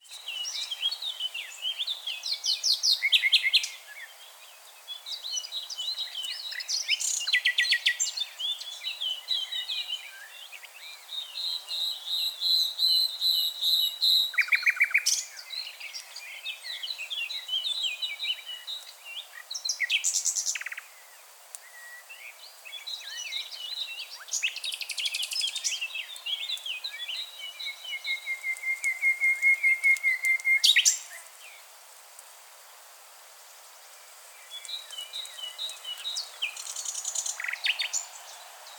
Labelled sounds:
Common Nightingale (Luscinia megarhynchos)
- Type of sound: song
- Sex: male
- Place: Quart, Aosta Valley, Aosta, Italy
- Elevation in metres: 1200
- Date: 2022-06-03 14:46